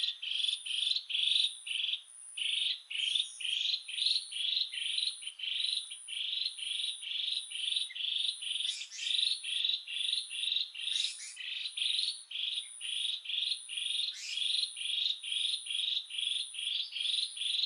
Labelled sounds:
Buff-breasted Babbler (Pellorneum tickelli)
- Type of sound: alarm call